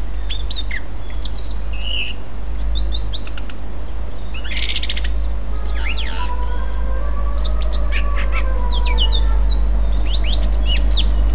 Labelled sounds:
White-bellied Blue Robin (Sholicola albiventris)
- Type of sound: song